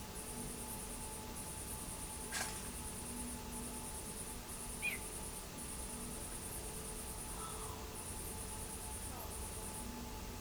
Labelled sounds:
Little Bittern (Ixobrychus minutus)
- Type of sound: nocturnal flight call
- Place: Guerfand, Saône-et-Loire, Bourgogne-Franche-Comté, France
- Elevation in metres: 200
- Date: 2020-08-20 00:30